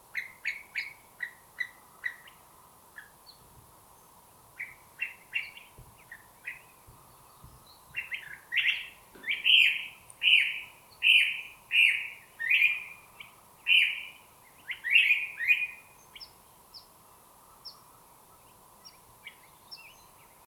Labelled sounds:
Brown-crested Flycatcher (Myiarchus tyrannulus)
- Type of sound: call